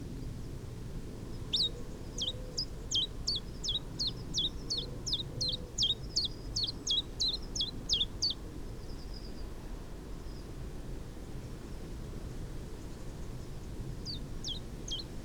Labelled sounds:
Common Chiffchaff (Phylloscopus collybita)
- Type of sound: call, song
- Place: Ryedale District (near Helperthorpe), North Yorkshire, England, United Kingdom
- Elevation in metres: 90
- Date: 2017-09-18 07:58
- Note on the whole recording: Chiffchaff song ... call ... not filtered ... parabolic ... background noise